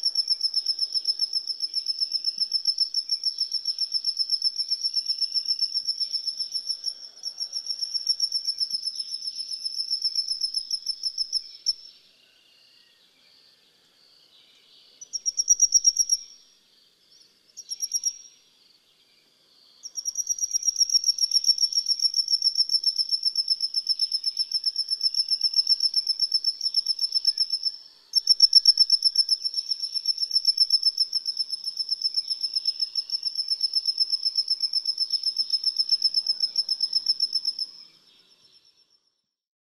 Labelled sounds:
Pennant-winged Nightjar (Caprimulgus vexillarius)
- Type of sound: song